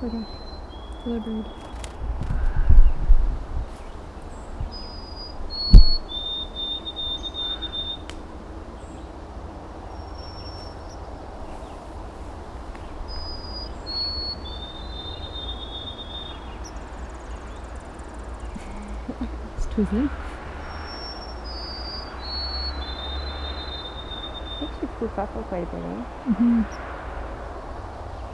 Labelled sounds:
White-throated Sparrow (Zonotrichia albicollis)
- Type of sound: song